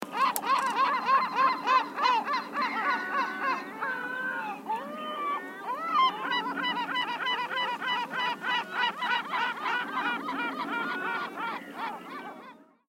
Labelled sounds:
Yellow-legged Gull (Larus michahellis)
- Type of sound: call
- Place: Chablais de Cudrefin, VD, Switzerland
- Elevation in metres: 420
- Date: 2014-06-03 13:00